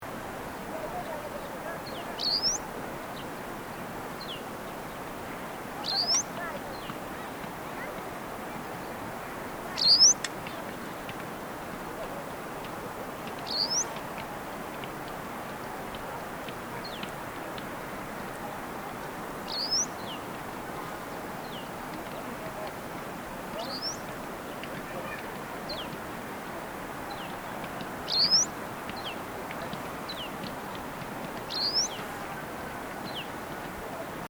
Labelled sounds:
White Wagtail (Motacilla alba)
- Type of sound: song
- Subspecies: alboides
- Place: Sangti Valley, Arunachal Pradesh, India
- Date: 2009-02-10
- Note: Bird on perch near small stream